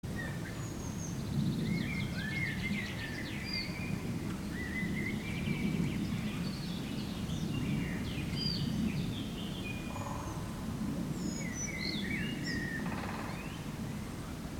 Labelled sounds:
Collared Flycatcher (Ficedula albicollis)
- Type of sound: call
- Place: Kokshamary, Zvenigovsky District, Mari El Republic, Russian Federation
- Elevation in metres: 50
- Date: 2021-05-11 06:00